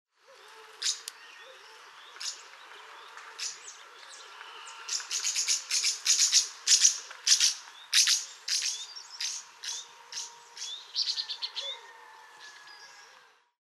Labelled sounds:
Black-winged Lovebird (Agapornis taranta)
- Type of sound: call
- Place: Simbo resort, Lake Langano, Ethiopia
- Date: 2015-12-08 7:00